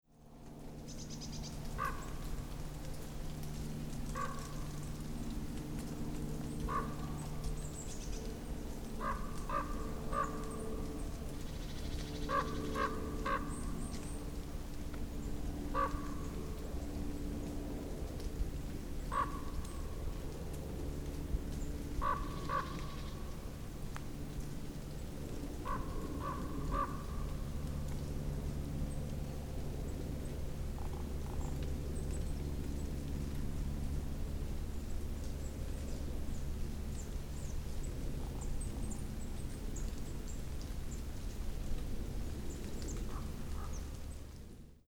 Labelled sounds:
Northern Raven (Corvus corax)
- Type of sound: flight call
- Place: Naturpark Stromberg-Heuchelberg, Baden-Württemberg, Germany
- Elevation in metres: 320
- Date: 2015-11-04